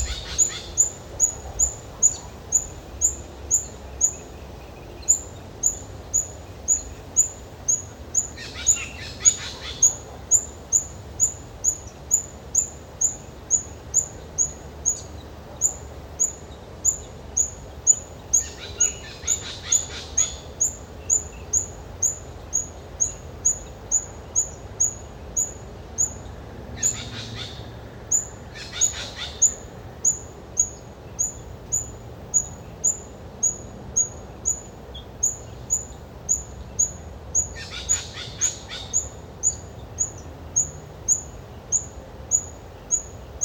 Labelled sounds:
Rufous Fantail (Rhipidura rufifrons)